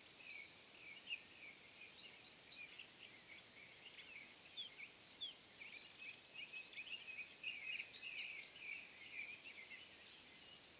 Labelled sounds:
Common Grasshopper Warbler (Locustella naevia)
- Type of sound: song